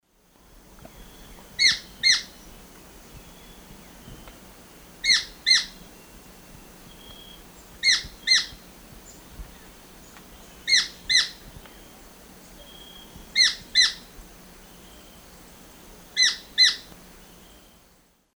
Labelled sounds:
Black-billed Treehunter (Thripadectes melanorhynchus)
- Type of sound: song
- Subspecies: melanorhynchus
- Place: Napo: km 11.6 Narupa-Loreto road, Ecuador
- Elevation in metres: 1350